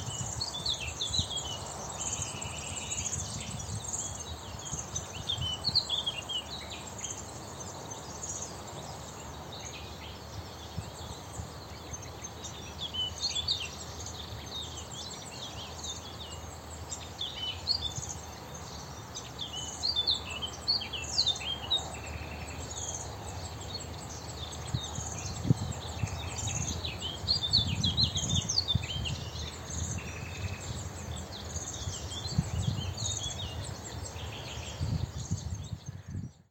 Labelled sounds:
Eurasian Blackcap (Sylvia atricapilla)
- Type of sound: song